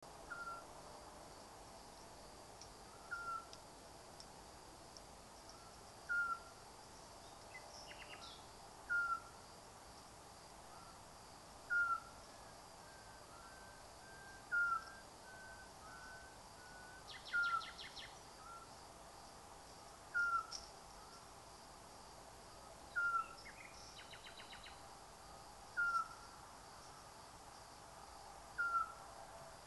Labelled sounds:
Eurasian Scops Owl (Otus scops)
- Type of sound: song
- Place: Sandtorfer Bruch, Mannheim, Karlsruhe, Baden-Württemberg, Germany
- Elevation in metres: 90
- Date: 2023-06-07 00:00